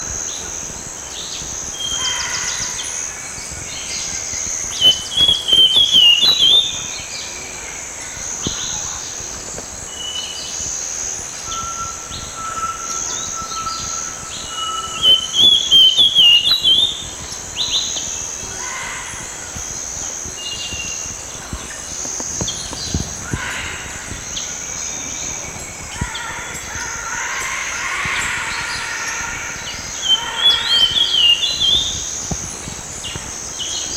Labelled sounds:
Blue-black Grosbeak (Cyanoloxia cyanoides)
- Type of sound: song
- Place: La Mision Limestone hills, Falcon, Venezuela
- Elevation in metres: 50
- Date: 1996-06-22 07:30
- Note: ID certainty 100%. (Archiv. tape 20 side A track 29 seq. A)